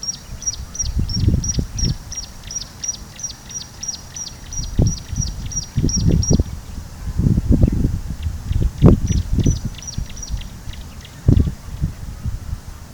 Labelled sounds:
Tawny-flanked Prinia (Prinia subflava)
- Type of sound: song